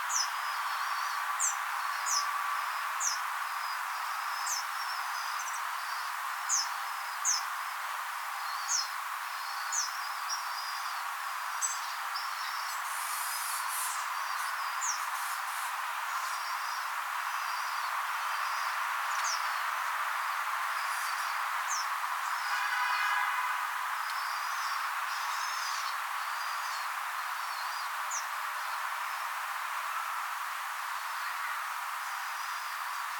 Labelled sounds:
European Serin (Serinus serinus)
- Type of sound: call